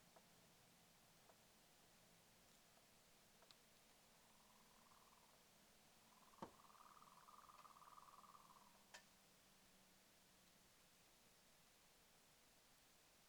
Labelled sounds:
European Nightjar (Caprimulgus europaeus)